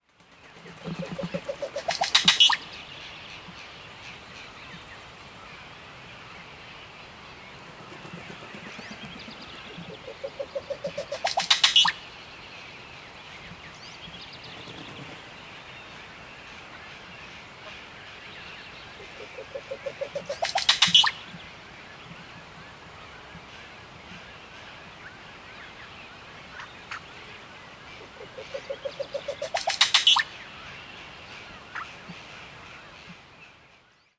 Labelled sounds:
Dusky-green Oropendola (Psarocolius atrovirens)
- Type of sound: song
- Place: Refugio Los Volcanes, Bolivia
- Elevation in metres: 1100
- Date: 2015-08-28 07:30